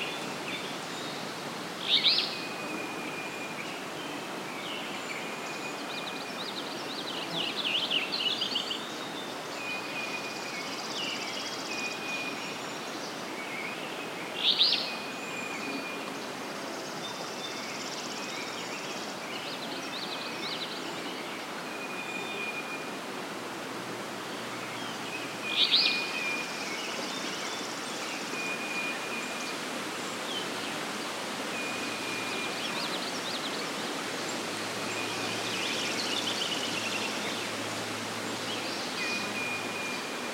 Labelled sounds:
Alder Flycatcher (Empidonax alnorum)
- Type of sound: song